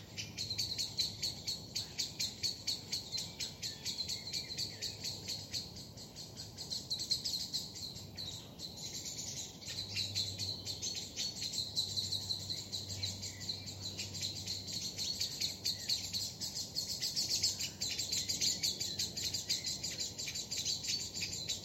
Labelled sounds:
Common Blackbird (Turdus merula)
- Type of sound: alarm call